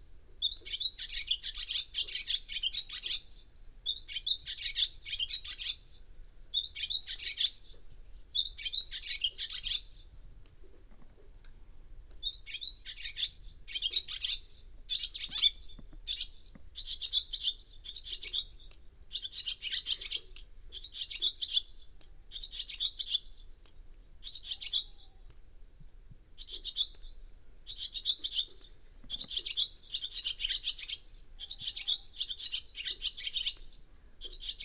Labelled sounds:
Barn Swallow (Hirundo rustica)
- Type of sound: song